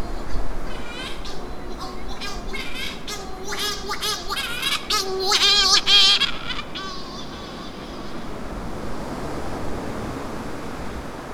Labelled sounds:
Cory's Shearwater (Calonectris borealis)